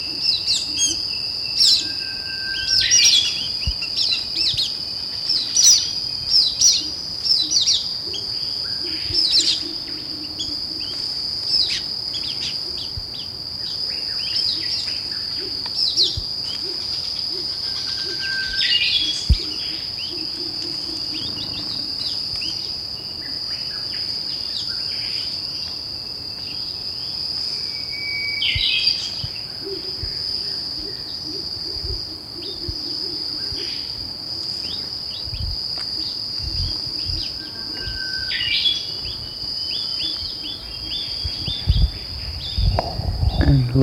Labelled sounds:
Fiji White-eye (Zosterops explorator)
- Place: Vunisea-Namara Rd., Kadavu, Fiji